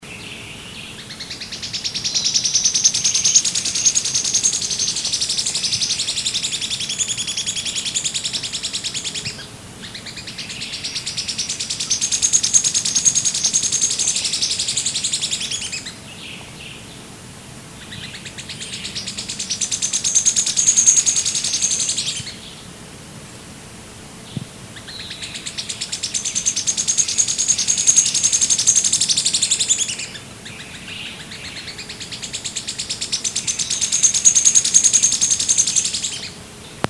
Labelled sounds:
Sharp-tailed Streamcreeper (Lochmias nematura)
- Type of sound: song
- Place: Piedade, São Paulo state, Brazil
- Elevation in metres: 781